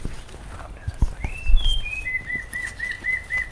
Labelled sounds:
Rüppell's Robin-Chat (Cossypha semirufa)
- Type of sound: song
- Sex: male
- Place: Castle Lodge Entrance Mount Kenya, Kenya
- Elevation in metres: 2055
- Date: 2023-04-02 14:00